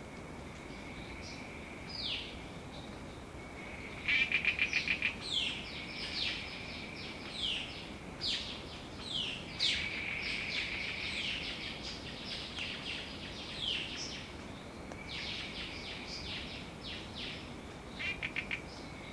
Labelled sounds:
White-capped Tanager (Sericossypha albocristata)